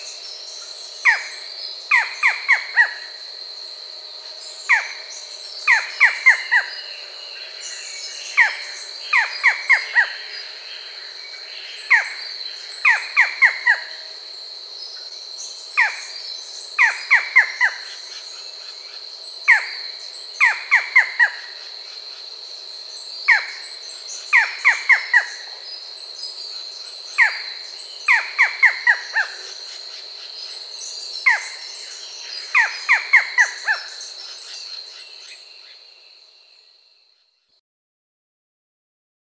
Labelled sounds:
Barred Forest Falcon (Micrastur ruficollis)
- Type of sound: song